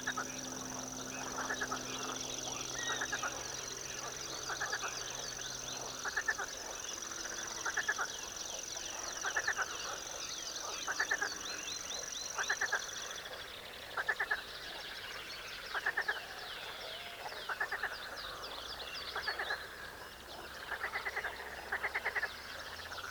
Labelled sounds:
Common Grasshopper Warbler (Locustella naevia)
- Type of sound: song